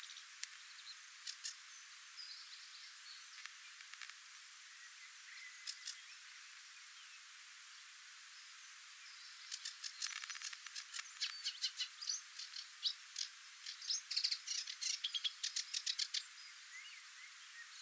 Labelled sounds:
Sedge Warbler (Acrocephalus schoenobaenus)
- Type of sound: song
- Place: Arrondissement de Brest (near Ouessant), Finistère, Bretagne, France
- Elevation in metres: 20
- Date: 2023-04-15 13:00